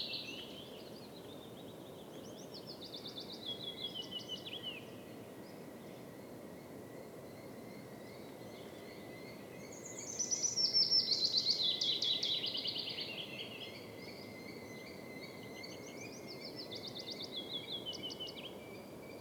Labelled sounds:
Willow Warbler (Phylloscopus trochilus)
- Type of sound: song